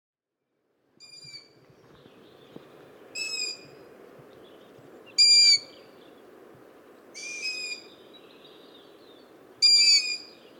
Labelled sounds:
Long-eared Owl (Asio otus)
- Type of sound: alarm call, begging call, call, hatchling or nestling
- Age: adult, nestling
- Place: Annestown, Waterford, County Waterford, Ireland
- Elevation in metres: 0
- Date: 2022-05-22 22:00
- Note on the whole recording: Begging calls from probably 3 nestlings, dispersed out of the nest in conifer woodland, plus 'wick-wick-wick' scolding calls from a nearby adult